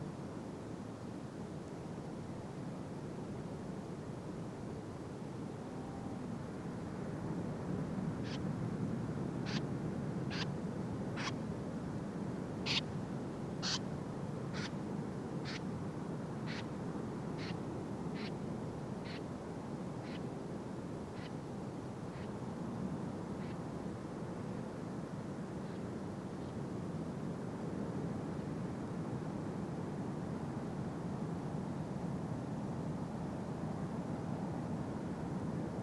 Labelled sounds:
Common Snipe (Gallinago gallinago)
- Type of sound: nocturnal flight call